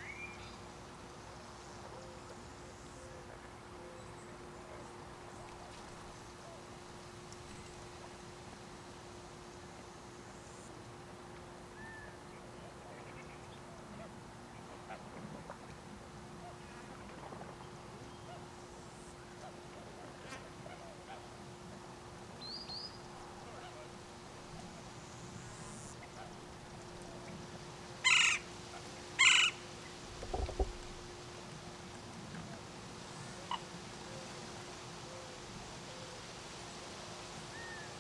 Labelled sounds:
Gila Woodpecker (Melanerpes uropygialis)